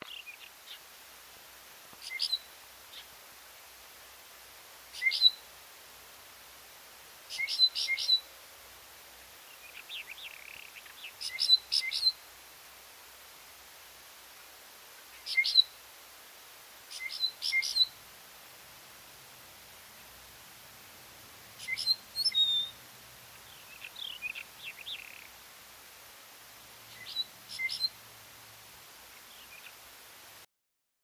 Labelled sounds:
White-crowned Wheatear (Oenanthe leucopyga)
- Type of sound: song
- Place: Hevel Eilot, Southern District, Israel
- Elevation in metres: 400
- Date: 2020-01-26 07:00